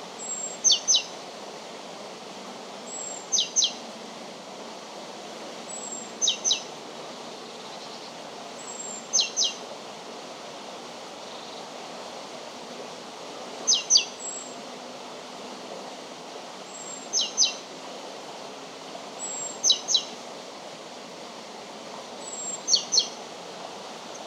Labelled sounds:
Great Tit (Parus major)
- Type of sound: song